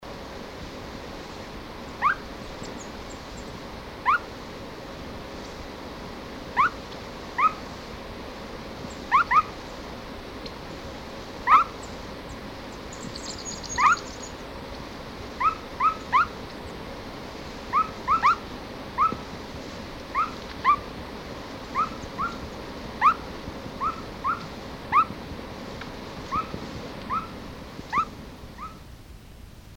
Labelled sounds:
Blackish Tapaculo (Scytalopus latrans)
- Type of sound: call
- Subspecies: latrans
- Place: Pichincha: Yanacocha, Volcán Pichincha, Ecuador
- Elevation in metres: 3500
- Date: 1983-09-30